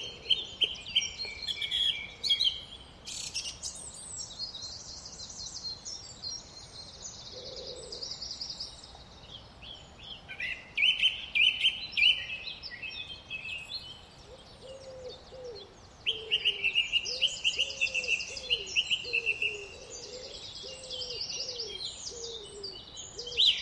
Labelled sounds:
Song Thrush (Turdus philomelos)
- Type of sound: song